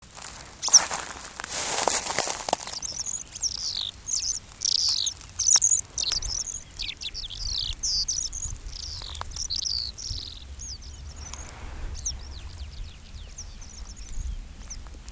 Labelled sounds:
Black Lark (Melanocorypha yeltoniensis)
- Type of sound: flight call, song
- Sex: male
- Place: Ayteke Bi District, Aktobe, Kazakhstan
- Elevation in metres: 190
- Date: 2014-04-28 16:30